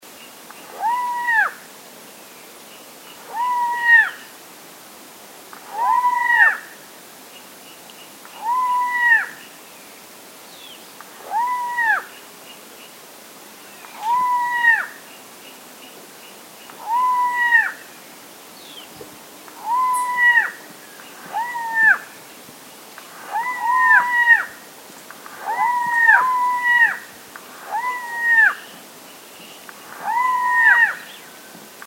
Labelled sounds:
Turquoise Jay (Cyanolyca turcosa)
- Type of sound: call
- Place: Tandayapa Valley, Pichincha, Ecuador
- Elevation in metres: 2250
- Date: 2001-02-12 08:30
- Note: Calls from at least two different individuals